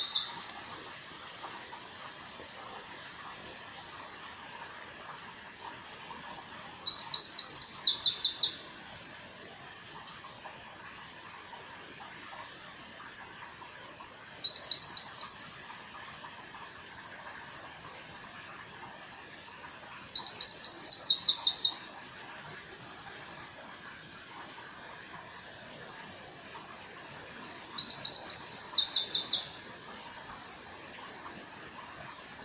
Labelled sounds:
Dull-mantled Antbird (Sipia laemosticta)
- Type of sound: song